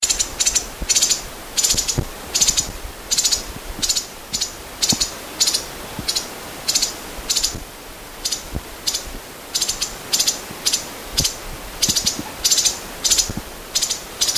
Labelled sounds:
Cabanis's Wren (Cantorchilus modestus)
- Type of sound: call
- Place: Choluteca, Honduras
- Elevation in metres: 1200
- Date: 2015-11-01 14:30